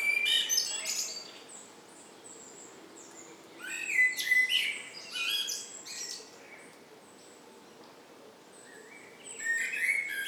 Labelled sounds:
Common Blackbird (Turdus merula)
- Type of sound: song